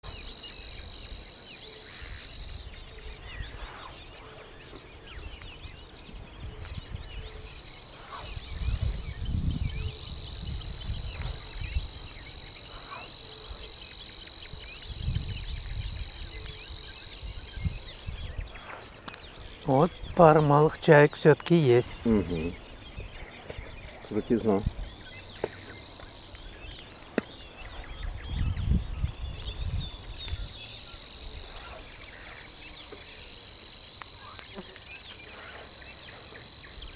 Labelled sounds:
Savi's Warbler (Locustella luscinioides)
- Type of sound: song
- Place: Poretskiy Rayon, Chuvashia, Russian Federation
- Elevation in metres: 80
- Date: 2018-05-23 09:00